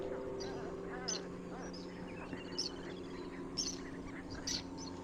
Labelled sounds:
Whiskered Tern (Chlidonias hybrida)
- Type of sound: begging call, flight call
- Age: juvenile
- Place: Al Aridhah, Al Aridah, Jazan Province, Saudi Arabia
- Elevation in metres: 160
- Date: 2024-02-27 17:30